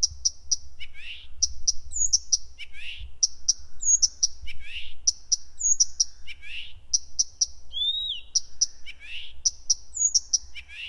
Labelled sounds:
Blyth's Reed Warbler (Acrocephalus dumetorum)